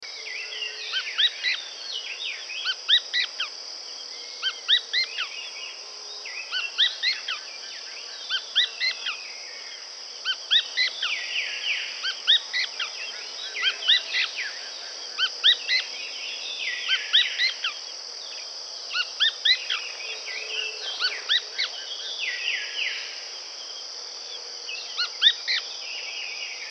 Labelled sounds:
Rufous-breasted Spinetail (Synallaxis erythrothorax)
- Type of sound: song
- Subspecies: erythrothorax
- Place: south of Santa María Jacatepec, Oaxaca, Mexico
- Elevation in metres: 80
- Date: 2015-04-01 08:30